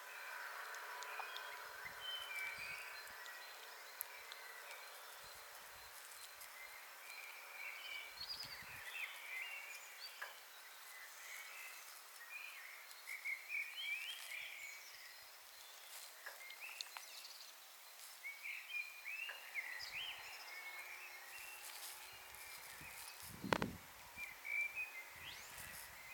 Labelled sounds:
Common Blackbird (Turdus merula)
- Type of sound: song